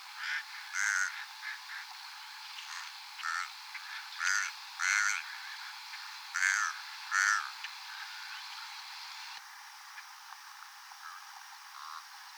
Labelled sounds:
Tamaulipas Crow (Corvus imparatus)
- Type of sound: call